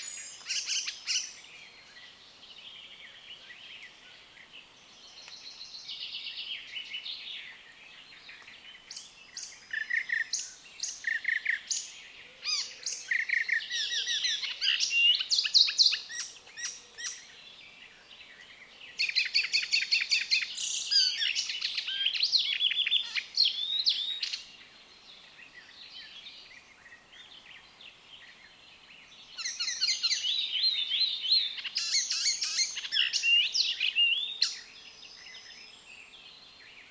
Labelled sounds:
Icterine Warbler (Hippolais icterina)
- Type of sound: song